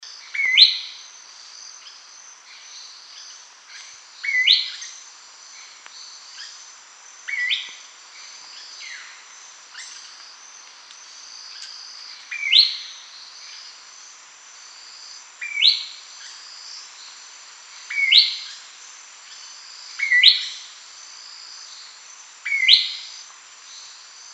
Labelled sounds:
Blue-backed Manakin (Chiroxiphia pareola)
- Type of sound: call
- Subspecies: regina
- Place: Manu Wildlife Centre, Madre de Dios, Peru
- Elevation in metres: 300
- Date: 2003-05-18 10:30